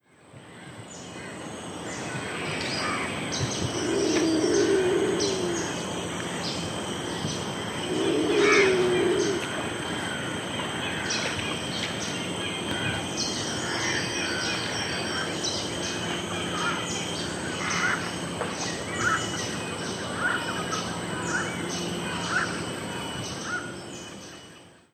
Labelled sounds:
Great-billed Heron (Ardea sumatrana)
- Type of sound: call
- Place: Sungei Buloh Wetland Reserve, Singapore
- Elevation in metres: 10
- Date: 2019-06-05 08:30